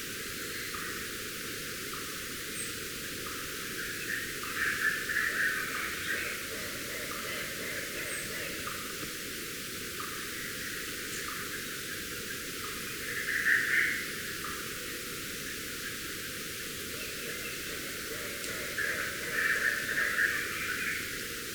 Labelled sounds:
Little Greenbul (Eurillas virens)
- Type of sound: song